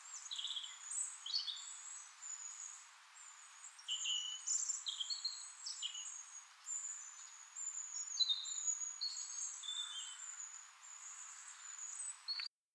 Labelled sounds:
European Robin (Erithacus rubecula)
- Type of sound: song
- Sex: male
- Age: adult
- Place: Asse, Vlaams-Brabant, Vlaanderen, Belgium
- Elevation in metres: 70
- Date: 2019-09-23 15:00